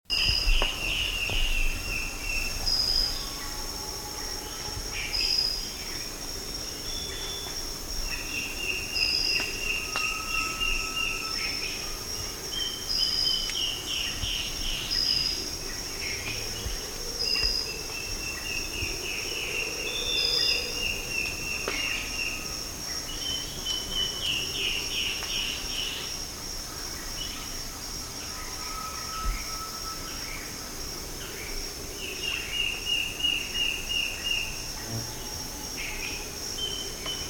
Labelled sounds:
Black-headed Antbird (Percnostola rufifrons)
- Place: PNN Chiribiquete, cunaré- Amú, Colombia
- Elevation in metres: 350
- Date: 2001-01-02